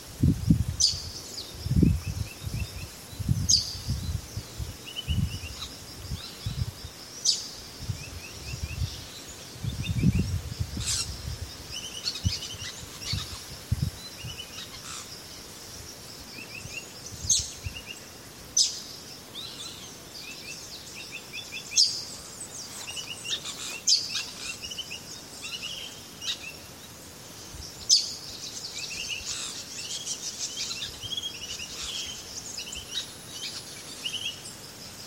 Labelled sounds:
Piratic Flycatcher (Legatus leucophaius)
- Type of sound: alarm call, song
- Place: Parque Zoobotanico/UFAC, Rio Branco, Acre, Brazil
- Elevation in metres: 160
- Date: 2017-10-12 08:45